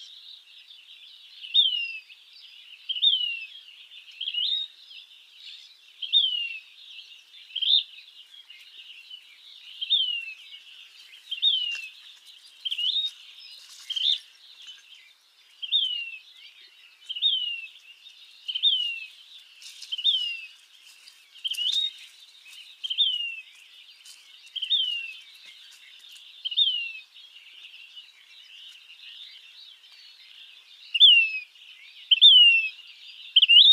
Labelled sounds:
Say's Phoebe (Sayornis saya)
- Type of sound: dawn song